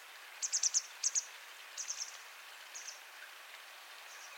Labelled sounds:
Grey Wagtail (Motacilla cinerea)
- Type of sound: flight call
- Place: Underhill Farm, Peak National Park, Staffordshire, England, United Kingdom
- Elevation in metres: 340
- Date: 2017-11-29 13:00